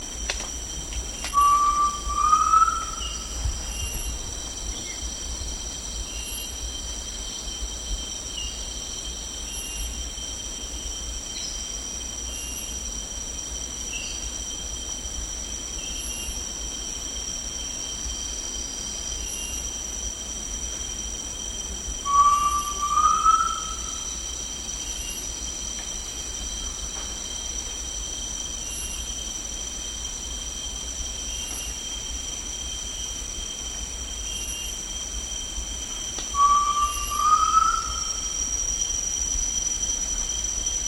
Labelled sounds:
Bornean Peacock-Pheasant (Polyplectron schleiermacheri)
- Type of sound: song
- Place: Sungai Wain Protection Forest, East Kalimantan, Borneo, Indonesia
- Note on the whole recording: Previously published on AVoCet as AV5520. Certainty: 100%. ID determined by: not specifically indicated; matches XC cuts. GPS: xeno-canto. Recorded December 18-19, 2001